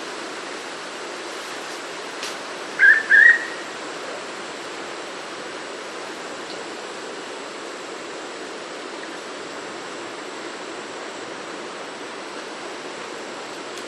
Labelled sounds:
Hooded Pitta (Pitta sordida)
- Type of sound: song